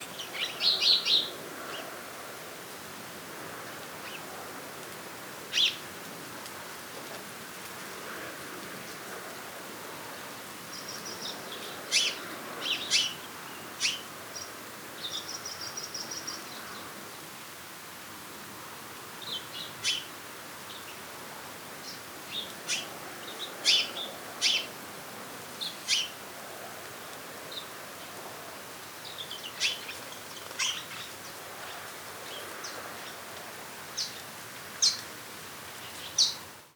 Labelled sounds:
House Sparrow (Passer domesticus)
- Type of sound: call
- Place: Santiago (near Tavira), Tavira, Faro, Portugal
- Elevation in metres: 10
- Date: 2019-09-20 11:13